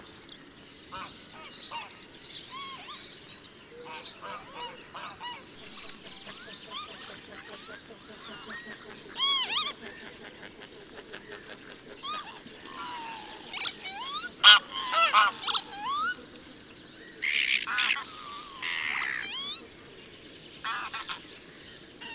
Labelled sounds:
Northern Lapwing (Vanellus vanellus)
- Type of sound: song